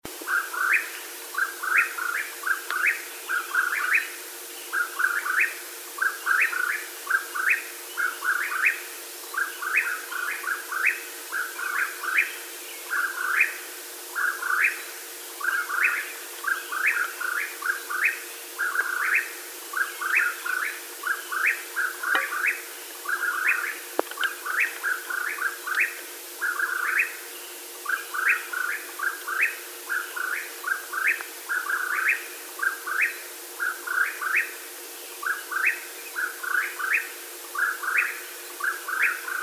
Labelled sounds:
Mexican Whip-poor-will (Antrostomus arizonae)
- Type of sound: song
- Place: Rustler Park, Chiricahua Mountains, Cochise County, Arizona, United States
- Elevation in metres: 2600
- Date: 1990-07-08 05:00